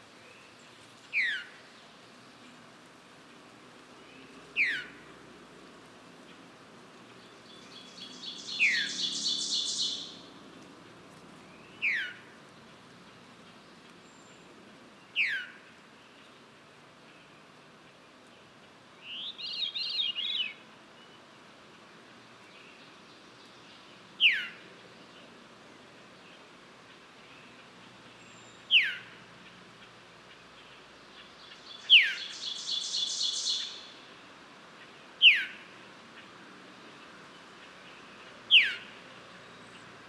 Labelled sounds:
Veery (Catharus fuscescens)
- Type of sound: call